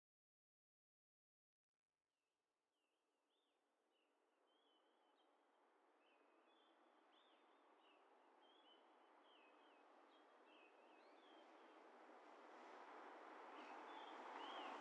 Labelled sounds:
Austral Thrush (Turdus falcklandii)
- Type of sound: call, song
- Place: Plaza de los Libros, Santiago, Chile
- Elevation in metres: 550
- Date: 2020-10-19 02:47
- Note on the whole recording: This is the nocturnal soundscape recorded from the top of the building over Plaza de los libros